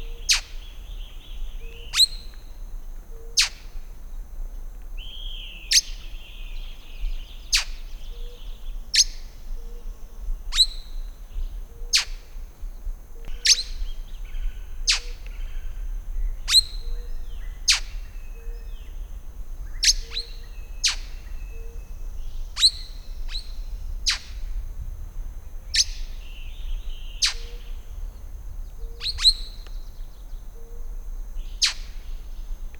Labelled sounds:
Black-headed Saltator (Saltator atriceps)
- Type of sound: call